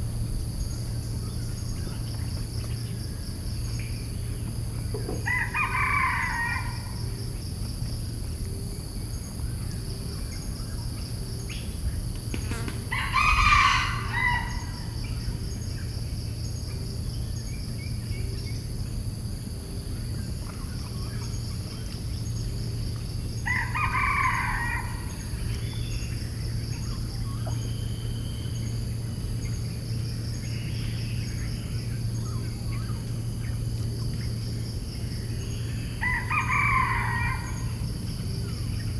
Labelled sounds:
Red Junglefowl (Gallus gallus)
- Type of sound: call